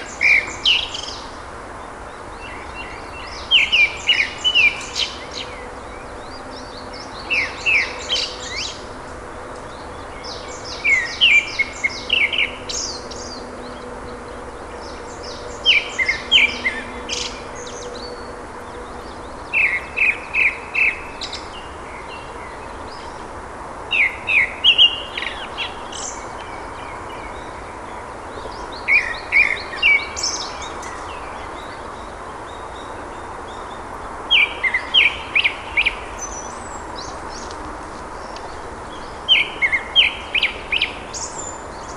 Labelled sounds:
Grey-backed Thrush (Turdus hortulorum)
- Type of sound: song